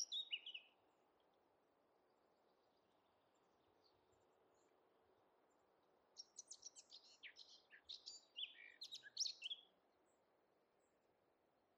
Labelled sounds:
Eurasian Blackcap (Sylvia atricapilla)
- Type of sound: song